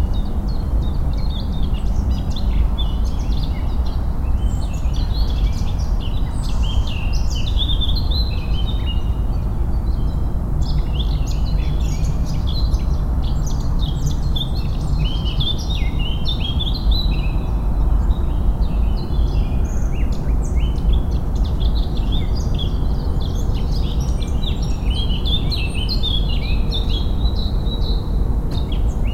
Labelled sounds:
Eurasian Blackcap (Sylvia atricapilla)